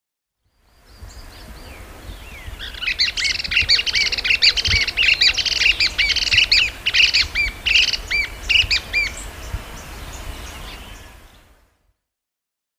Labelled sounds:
Lesser Wagtail-Tyrant (Stigmatura napensis)
- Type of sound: duet, song, song(duet)
- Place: Caetité, Bahia., Brazil
- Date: 2010-11-26 10:23